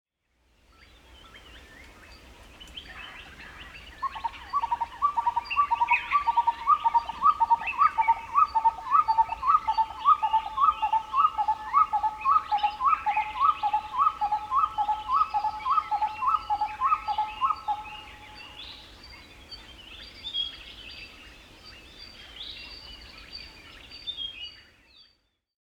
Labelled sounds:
Black-collared Barbet (Lybius torquatus)
- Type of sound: song
- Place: Makhado Local Municipality (near Louis Trichardt), Vhembe District Municipality, Limpopo, South Africa
- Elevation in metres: 1100
- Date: 2023-09-03 07:00